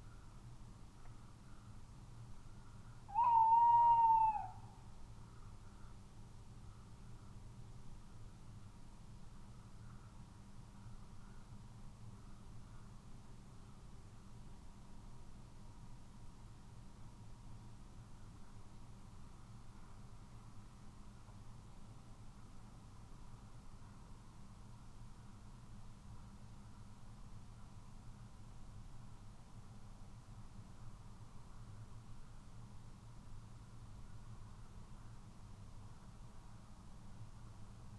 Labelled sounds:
Tawny Owl (Strix aluco)
- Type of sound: call